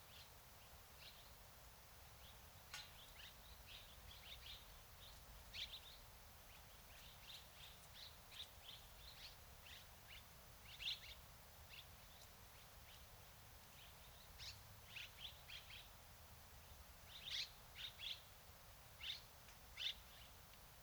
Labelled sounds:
Red-rumped Swallow (Cecropis daurica)
- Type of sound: flight call